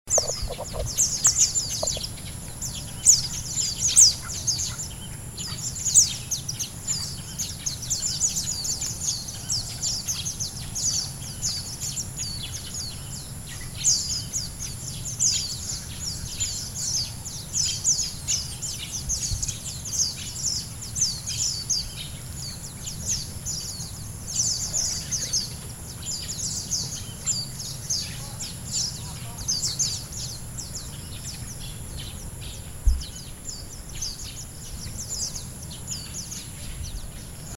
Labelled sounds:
Lowland White-eye (Zosterops meyeni)
- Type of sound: call
- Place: Westgrove Heights, Silang, Cavite Province, Luzon, Philippines
- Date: 2006-01-01
- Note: Birds calling from Acacia tree